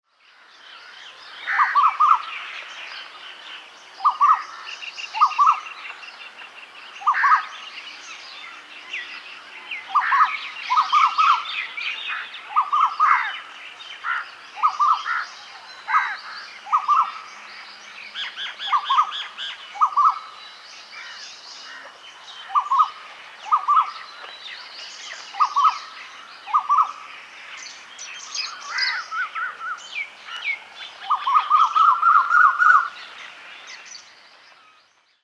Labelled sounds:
Asian Koel (Eudynamys scolopaceus)
- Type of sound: song
- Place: Rawalpindi, Pakistan
- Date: 2001-06-14